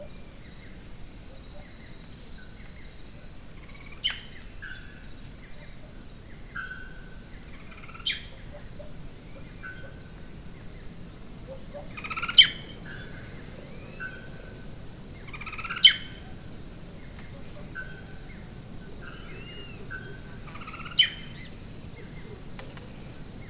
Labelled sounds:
Greyish Mourner (Rhytipterna simplex)
- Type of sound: song
- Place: Itanhaém, Sao Paulo, Brazil
- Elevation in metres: 0
- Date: 2004-08-12 10:00
- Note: ID certainty 100%. (Archiv. tape 336 side A track 7 seq. A)